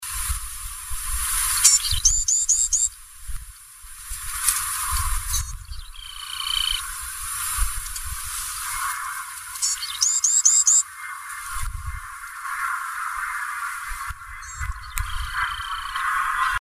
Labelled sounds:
Grass Wren (Cistothorus platensis)
- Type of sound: territorial call
- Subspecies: hornensis
- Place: Chile Sta Ines Wetland, Lampa Santiago, Chile
- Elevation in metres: 500
- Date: 2007-10-06 17:50